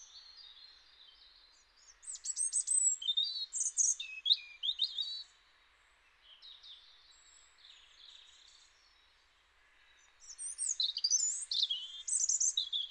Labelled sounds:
European Robin (Erithacus rubecula)